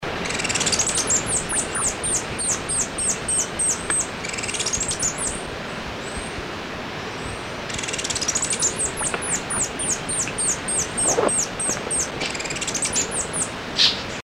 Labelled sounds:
Speckled Hummingbird (Adelomyia melanogenys)
- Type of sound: song
- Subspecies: melanogenys
- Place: Zamora-Chinchipe: Quebrada Honda, Ecuador
- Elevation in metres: 2500
- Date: 1998-01-20 7:20